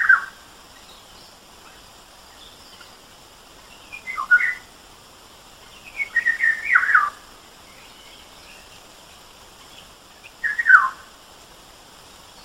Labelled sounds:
Eurasian Golden Oriole (Oriolus oriolus)
- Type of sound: song